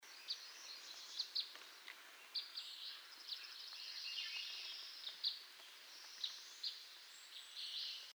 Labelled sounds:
Red Crossbill (Loxia curvirostra)
- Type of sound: flight call
- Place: Meziadin Lake Provincial Park, British Columbia, Canada
- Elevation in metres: 260
- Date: 2014-06-25 08:13
- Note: Type 3?